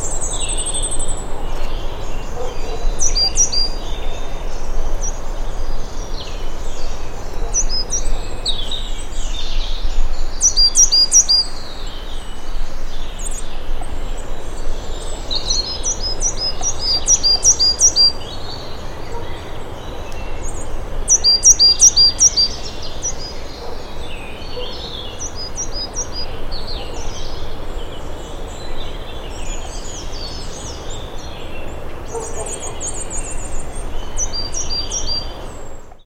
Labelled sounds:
Coal Tit (Periparus ater)